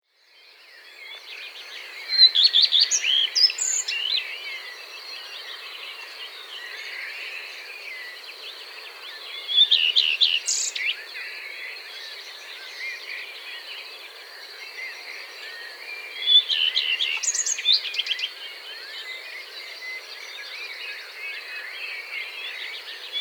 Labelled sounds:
Common Redstart (Phoenicurus phoenicurus)
- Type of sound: song
- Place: Walheim, Baden-Württemberg, Germany
- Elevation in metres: 260
- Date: 2014-05-19